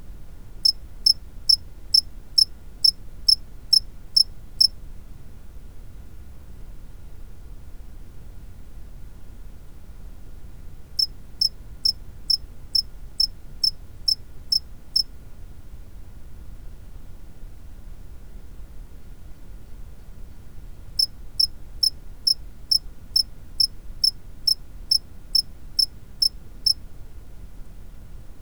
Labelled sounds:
Ectatoderus argentatus
- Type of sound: calling song
- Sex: male
- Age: adult
- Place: Nakhon Ratchasima, Khao Yai, Nam Tok Pakluai Mai (Orchid waterfall), Thailand
- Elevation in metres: 650
- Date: 1995-06-16 04:00
- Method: studio recording
- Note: Filename: 2536_2mo.wav; tape no.: D32; filter: cut below 500 Hz; schwaches Kunstlicht nach dunkel